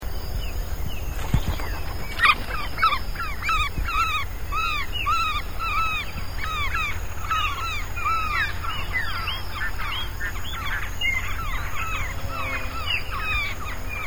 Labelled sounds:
Guira Cuckoo (Guira guira)
- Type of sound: flight call
- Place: Bolivia Estancia Las Madres, Santa Cruz, Bolivia
- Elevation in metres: 500
- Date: 1994-03-10 8:00